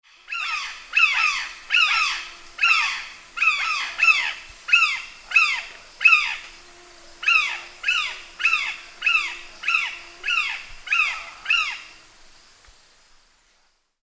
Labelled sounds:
Azure Jay (Cyanocorax caeruleus)
- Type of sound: canto
- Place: Reserva Volta Velha, Brazil
- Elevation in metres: 10
- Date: 2018-05-26 07:55